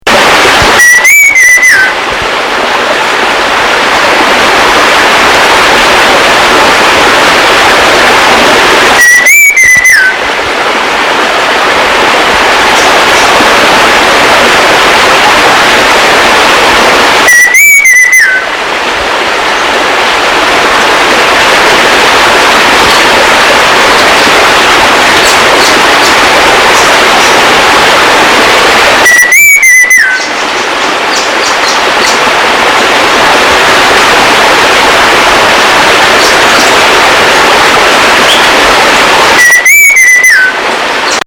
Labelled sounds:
Cachar Wedge-billed Babbler (Stachyris roberti)
- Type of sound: song
- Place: Baihualing, Gaoligongshan, Yunnan, China
- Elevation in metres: 2000
- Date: 2007-01-26
- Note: Often separated as Roberts or Cachar Wedge-billed Babbler